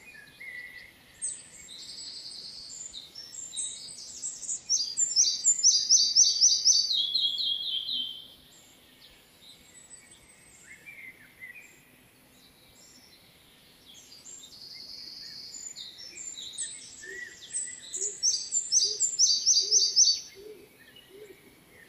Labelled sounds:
Red-breasted Flycatcher (Ficedula parva)
- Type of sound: song